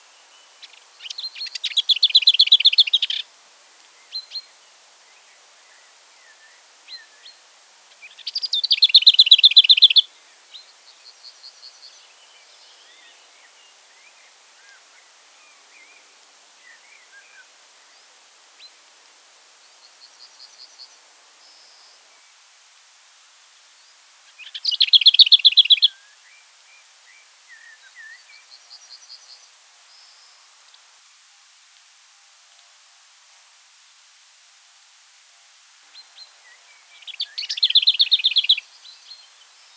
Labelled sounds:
Lesser Whitethroat (Curruca curruca)
- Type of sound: song
- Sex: male
- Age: adult
- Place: Birkenfeld (near Veitsrodt), Rheinland-Pfalz, Germany
- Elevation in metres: 460
- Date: 1995-05-03 18:11
- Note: Sony TCD-D7 + ST-3050 + 57cm-parabola; bird was hidden in blackthorn bush; wav: 48kHz, 16bit; mp3: 320kBps; Filter: HP 500Hz 24dB